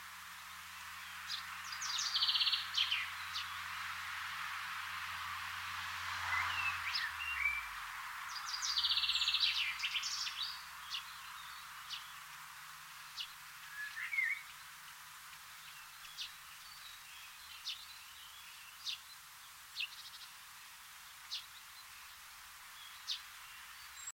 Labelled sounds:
Common Chaffinch (Fringilla coelebs)
- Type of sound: song